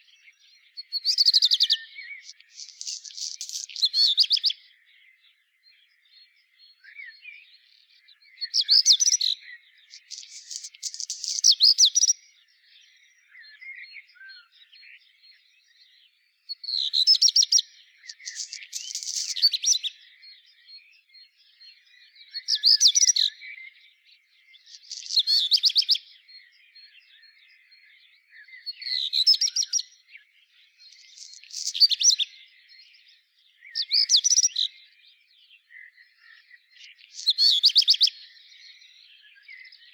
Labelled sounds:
Black Redstart (Phoenicurus ochruros)
- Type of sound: song